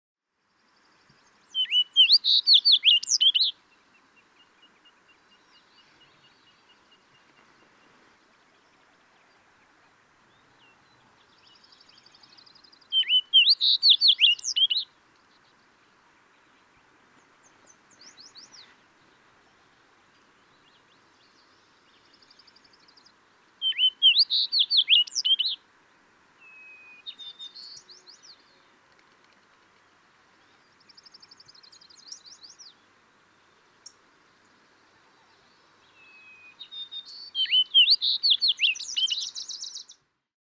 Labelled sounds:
Red Fox Sparrow (Passerella iliaca)
- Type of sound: song
- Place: Teller road, Nome, Alaska, United States
- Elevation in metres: 10
- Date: 2016-06-01 08:00